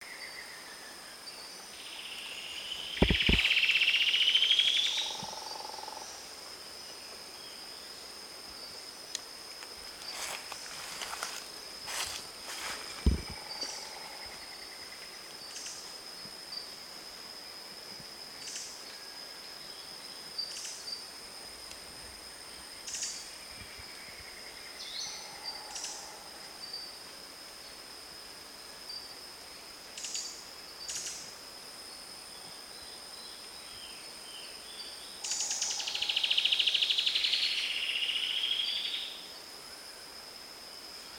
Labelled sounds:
Striped Woodcreeper (Xiphorhynchus obsoletus)
- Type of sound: song
- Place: Sistemas de Trilhas do PPBio, Parque Nacional do Viruá, Caracaraí, Roraima, Brazil
- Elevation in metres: 80
- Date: 2018-03-14 07:30